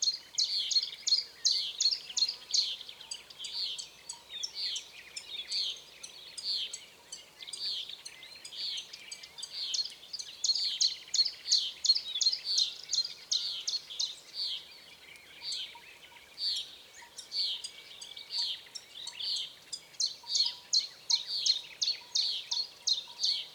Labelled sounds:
Common Chiffchaff (Phylloscopus collybita)
- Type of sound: song